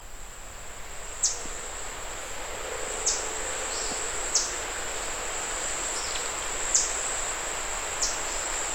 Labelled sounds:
American Redstart (Setophaga ruticilla)
- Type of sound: call
- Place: San Juan de Colon, Tachira 200 -, Venezuela
- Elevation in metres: 300
- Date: 1996-12-20 16:00